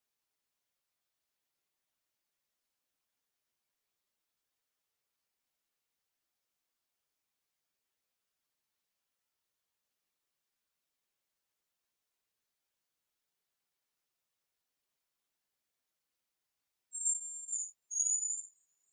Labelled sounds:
Hazel Grouse (Tetrastes bonasia)
- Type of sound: song full